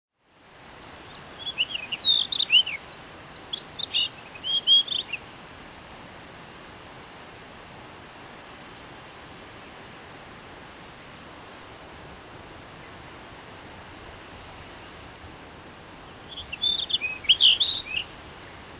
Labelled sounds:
Blue Rock Thrush (Monticola solitarius)
- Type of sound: song
- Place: Lidder Valley, upstream from Lidderwat, right bank, Jammu and Kashmir, India
- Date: 2019-06-22 6:46